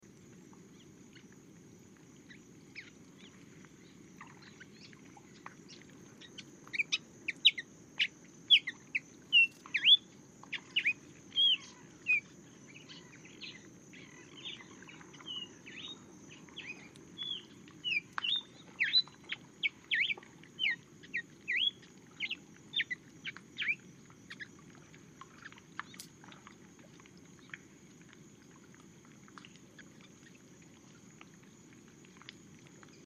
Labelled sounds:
Dusky Gerygone (Gerygone tenebrosa)
- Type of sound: song
- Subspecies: christophori
- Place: Mangrove Bay, Cape Range National Park, Exmouth, Australia
- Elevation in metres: 1
- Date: 2012-05-19 17:15
- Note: Birds singing in Mangrove in the evening. Recording equipment: Telinga Pro 7 Stereo Dat mic, sound devices 702